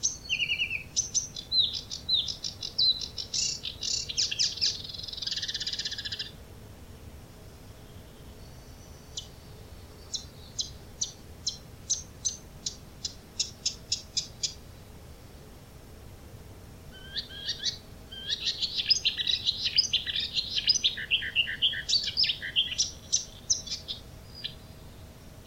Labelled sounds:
Marsh Warbler (Acrocephalus palustris)
- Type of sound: song